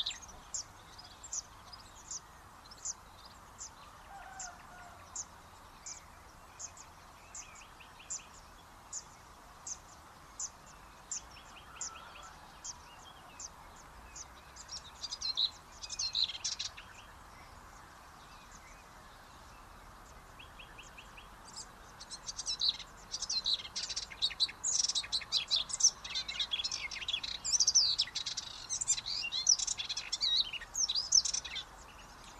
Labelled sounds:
Melodious Warbler (Hippolais polyglotta)
- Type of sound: song